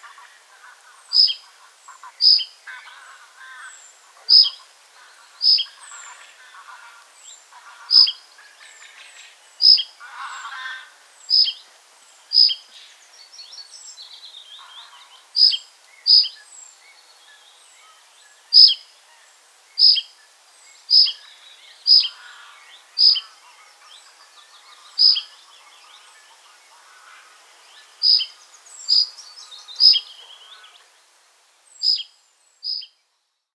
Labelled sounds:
Common Reed Bunting (Emberiza schoeniclus)
- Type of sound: call